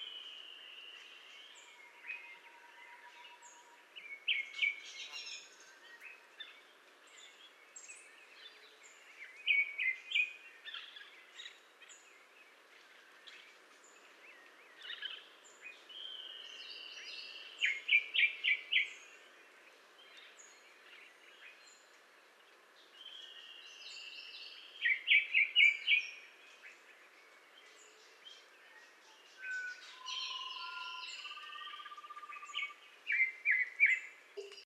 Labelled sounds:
Rufous-and-white Wren (Thryophilus rufalbus)
- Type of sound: song